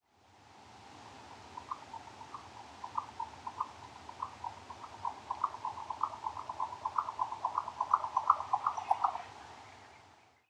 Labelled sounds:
Jack Snipe (Lymnocryptes minimus)
- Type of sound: song
- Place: Kråkenvägen, Nordmaling Municipality, Västerbotten County, Sweden
- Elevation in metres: 10
- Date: 2023-05-07 22:00